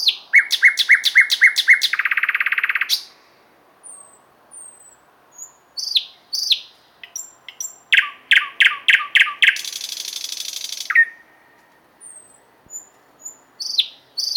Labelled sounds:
Thrush Nightingale (Luscinia luscinia)
- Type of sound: song